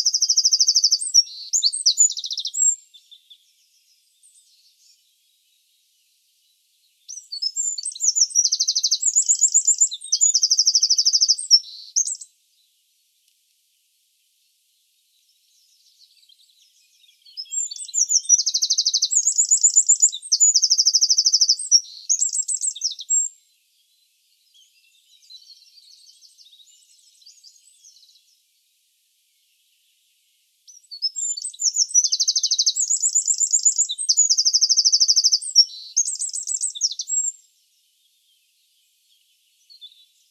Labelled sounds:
Eurasian Wren (Troglodytes troglodytes)
- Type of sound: song